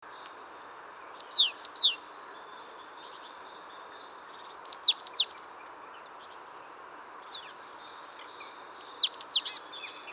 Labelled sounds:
Great Tit (Parus major)
- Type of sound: call
- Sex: male
- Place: Bois de Vincennes, Paris, Île-de-France, France
- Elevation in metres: 60
- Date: 2020-02-15 09:30